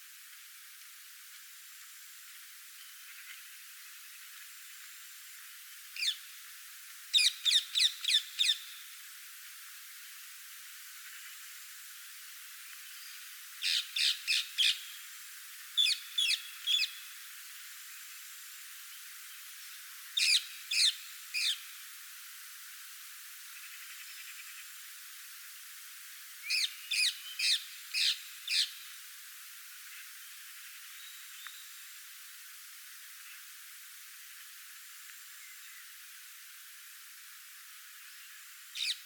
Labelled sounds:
Rose-ringed Parakeet (Psittacula krameri)
- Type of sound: call